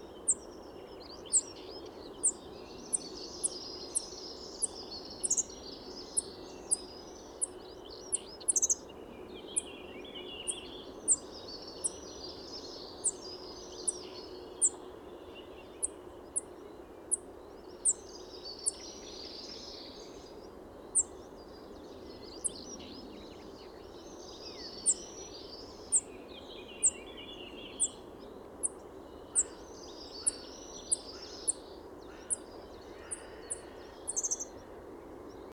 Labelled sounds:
Cirl Bunting (Emberiza cirlus)